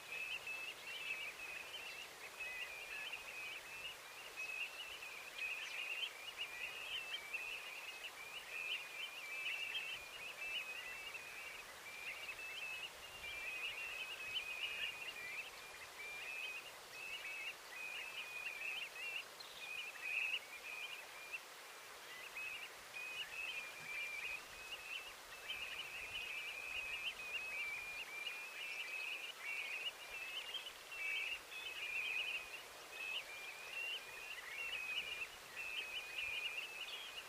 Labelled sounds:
Common Ringed Plover (Charadrius hiaticula)